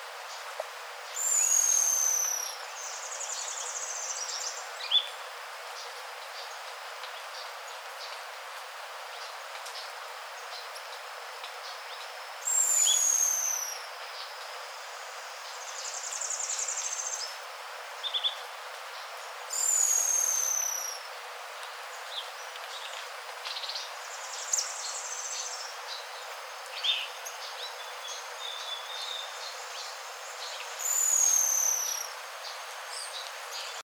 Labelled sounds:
White-whiskered Puffbird (Malacoptila panamensis)